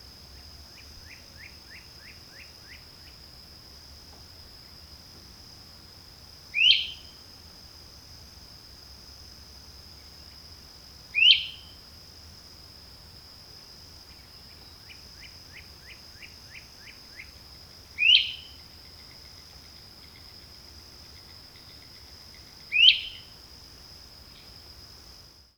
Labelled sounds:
Great Crested Flycatcher (Myiarchus crinitus)
- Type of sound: call